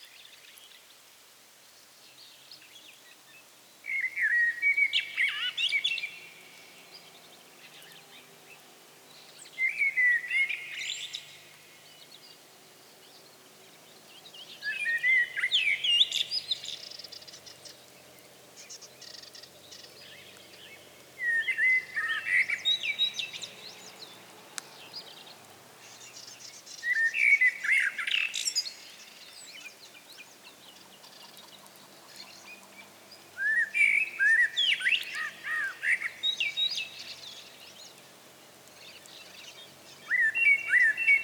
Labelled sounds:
Common Blackbird (Turdus merula)
- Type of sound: song